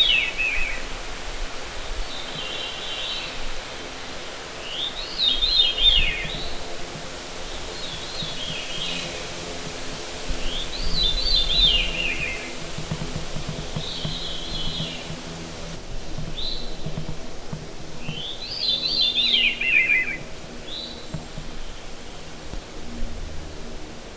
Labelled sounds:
Veery (Catharus fuscescens)
- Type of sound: song